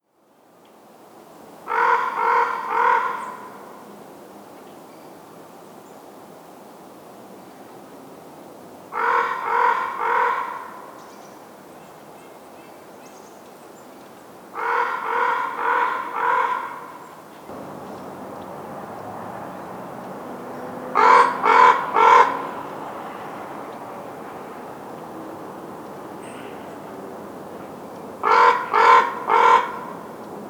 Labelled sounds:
Northern Raven (Corvus corax)
- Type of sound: call
- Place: Port Angeles (Foothills), Clallam County, Washington, United States
- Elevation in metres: 220
- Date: 2022-09-14 08:38
- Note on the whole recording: Two cuts from a pair of birds flying overhead